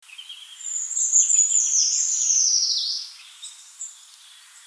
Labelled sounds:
Eurasian Treecreeper (Certhia familiaris)
- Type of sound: song
- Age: adult
- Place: Waldrand, Feldmark Nord, Hagenheim/Hofstetten, Landsberg am Lech, Oberbayern, Bayern, Germany
- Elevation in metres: 700
- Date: 2020-04-02 10:06